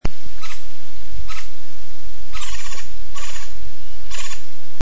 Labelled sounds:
Guayaquil Woodpecker (Campephilus gayaquilensis)
- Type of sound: song
- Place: Ayampe river valley, Ecuador
- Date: 1998-09-11